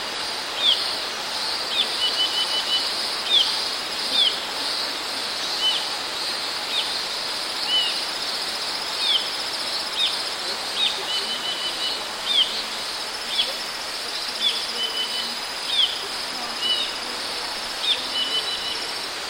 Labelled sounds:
Cinereous Bulbul (Hemixos cinereus)
- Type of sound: call
- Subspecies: connectens
- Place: Paya Maga, Sarawak, Borneo, Malaysia
- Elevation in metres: 1200
- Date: 2014-11-02 09:30